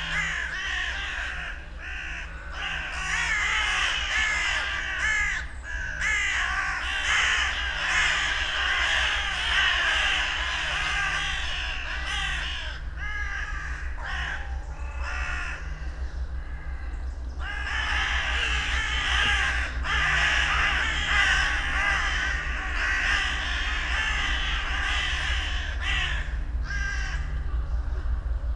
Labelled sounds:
Carrion Crow (Corvus corone)